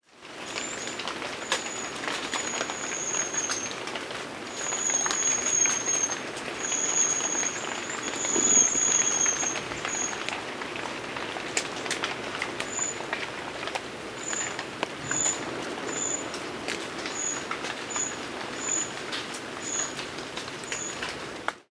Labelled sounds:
Rufous Sibia (Heterophasia capistrata)
- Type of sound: call
- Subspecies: nigriceps
- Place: Shivapuri National Park, Kathmandu, Bagmati Province, Nepal
- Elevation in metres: 2400
- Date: 2023-03-13 17:30